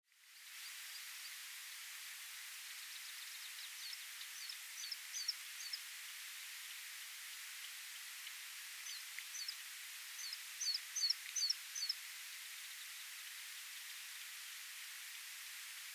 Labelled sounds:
Water Pipit (Anthus spinoletta)
- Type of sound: song
- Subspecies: blakistoni
- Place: Rachmanovskiy lake, Altai, Kazakhstan
- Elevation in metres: 2230
- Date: 2013-07-02 15:40
- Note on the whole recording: Complete song strophe